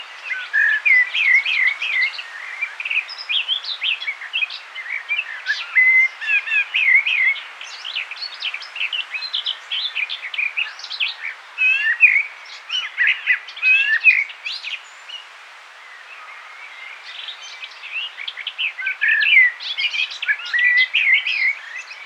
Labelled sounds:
Garden Warbler (Sylvia borin)
- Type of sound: song
- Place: Gedser, Danmarksgade, Denmark
- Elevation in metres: 0
- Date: 2016-06-26 04:04
- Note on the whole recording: Same as: XC324833 (Notes to the above was: Found this Sylvia (which I strongly feel it is) singing in my garden as I was about to leave for a migration count. While passing it I thought ‘Garden Warbler’ (Sylvia borin, and the first gut feeling is often correct), however a second though lead me to Blackcap (Sylvia atricapilla). Garden warbler because it is a deep song and no high pitched notes. My doubts for calling it a Garden warbler is due to its fast speed and more variable than I am used to – hence my suspicion if it could be a Blackcap imitating Garden warbler! Will upload a few tracks of the same individual. The ID is not 100% but open for discussion. Thanks for helping, Louis)